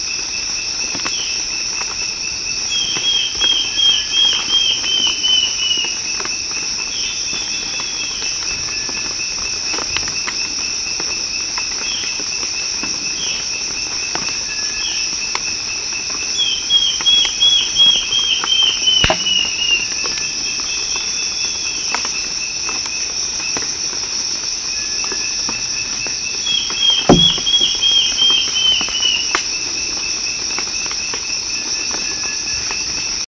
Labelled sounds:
Black-faced Antbird (Myrmoborus myotherinus)
- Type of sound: song